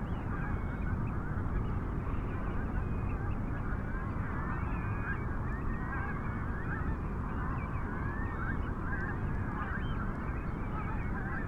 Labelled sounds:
Pink-footed Goose (Anser brachyrhynchus)